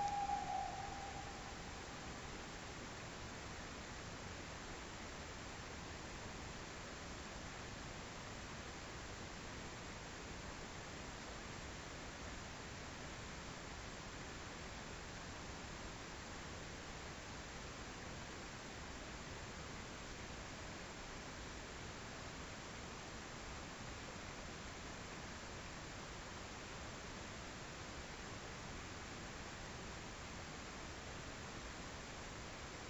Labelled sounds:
Tawny Owl (Strix aluco)
- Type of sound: song